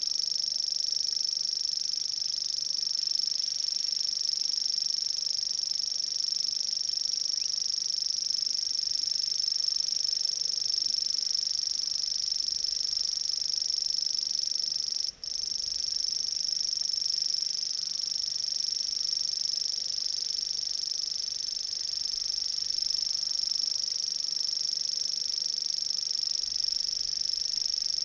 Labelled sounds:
Common Grasshopper Warbler (Locustella naevia)
- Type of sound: song